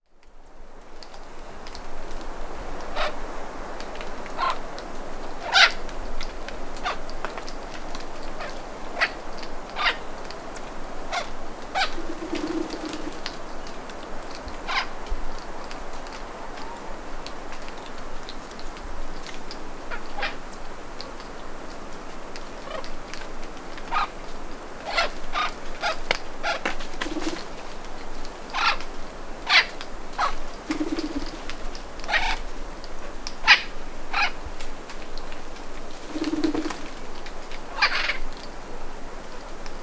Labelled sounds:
Yellow-eared Parrot (Ognorhynchus icterotis)
- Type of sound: call
- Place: Alto de Ventanas, Colombia
- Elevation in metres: 2850